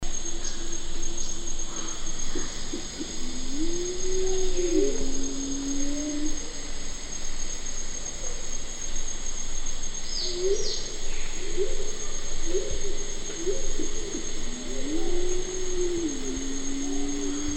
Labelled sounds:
Purple-tailed Imperial Pigeon (Ducula rufigaster)
- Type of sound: song
- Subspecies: rufigaster
- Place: Kiunga Km17 on road to Tabubil, Papua New Guinea
- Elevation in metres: 70
- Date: 2015-07-21 16:51
- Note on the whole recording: Same bird as XC267895, XC267897